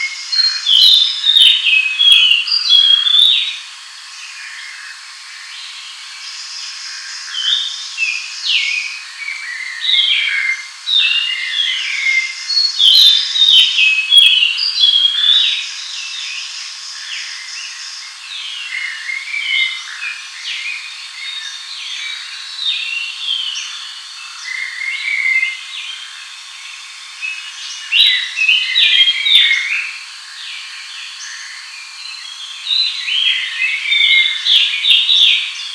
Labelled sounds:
Spot-throat (Modulatrix stictigula)
- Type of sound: song
- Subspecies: pressa
- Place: Nyumbanitu, Udzungwa Mts, Iringa Region, Tanzania
- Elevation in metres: 1720
- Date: 1992-03-22 06:42
- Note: Two individuals 'answering' each other